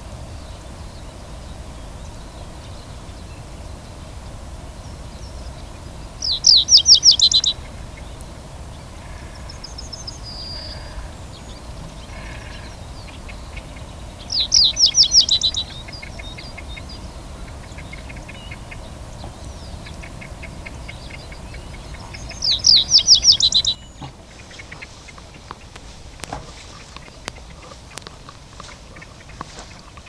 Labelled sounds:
Common Reed Bunting (Emberiza schoeniclus)
- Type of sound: song